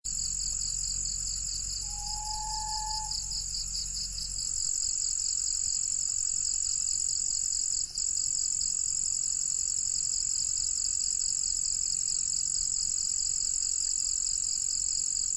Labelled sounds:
Banggai Scops Owl (Otus mendeni)
- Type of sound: call
- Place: north-east of Kawalu, Peleng (site 2), Indonesia
- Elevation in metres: 50
- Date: 2011-06-25 19:25
- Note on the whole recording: One of a pair in roadside scrub with some taller trees. This call is relatively quiet and given at irregular intervals